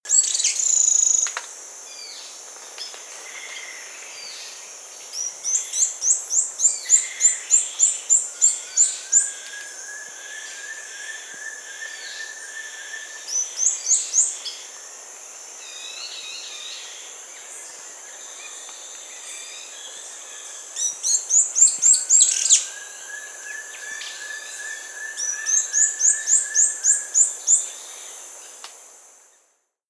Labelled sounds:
Spectacled Bristle Tyrant (Pogonotriccus orbitalis)
- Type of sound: call, song
- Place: Reserva Natural La Isla Escondida, Orito, Putumayo, Colombia
- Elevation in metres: 850
- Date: 2018-12-29 15:30
- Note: In the understory of a large mixed flock, after playback of s XC449527